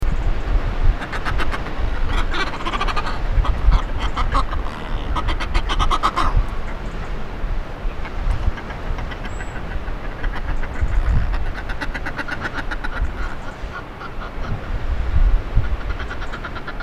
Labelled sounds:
Northern Fulmar (Fulmarus glacialis)
- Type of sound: call
- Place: Newhaven Cliffs, East Sussex, United Kingdom
- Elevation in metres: 25
- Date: 2012-02-05 10:50
- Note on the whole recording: calls of two pairs sitting on potential nests on the cliff